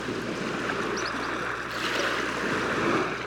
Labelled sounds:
Spotted Sandpiper (Actitis macularius)
- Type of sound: call
- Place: John Prince Research Forest, Canada
- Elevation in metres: 750
- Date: 2022-05-18 06:30